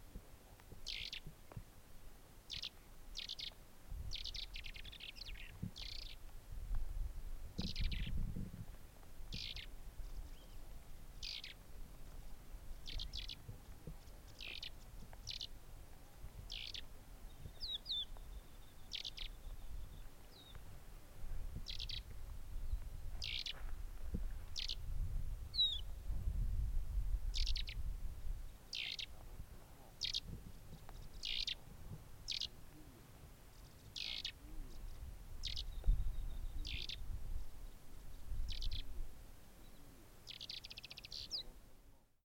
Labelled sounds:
Turkestan Short-toed Lark (Alaudala heinei)
- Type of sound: flight call